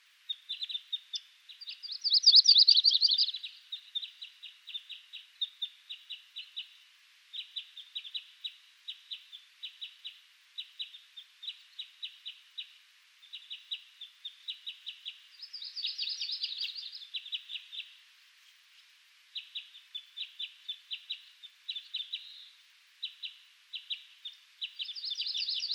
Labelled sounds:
Myrtle Warbler (Setophaga coronata)
- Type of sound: song